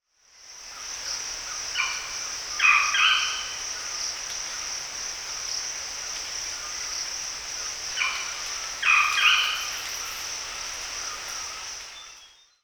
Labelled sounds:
Sri Lanka Junglefowl (Gallus lafayettii)
- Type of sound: song
- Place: Sinharaja Forest Reserve, Sri Lanka
- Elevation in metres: 650
- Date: 2014-05-31 08:30